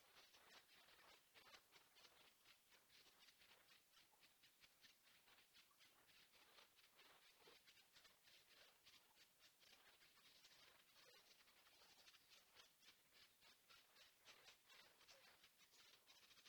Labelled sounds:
Eurasian Reed Warbler (Acrocephalus scirpaceus)
- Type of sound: song